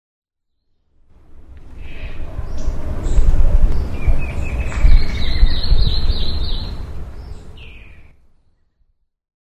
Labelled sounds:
Rufous-margined Antwren (Herpsilochmus rufimarginatus)
- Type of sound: song
- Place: Fazenda Santa Maria, São Paulo, SP, Brazil
- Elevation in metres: 740
- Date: 2010-08-13 07:30